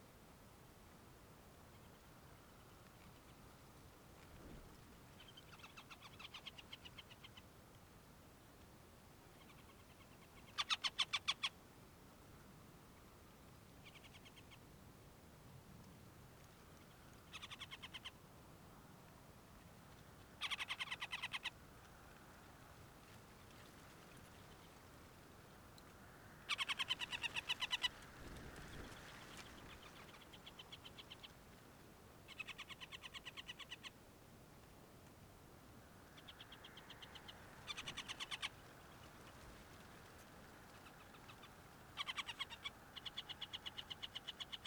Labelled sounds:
Montagu's Harrier (Circus pygargus)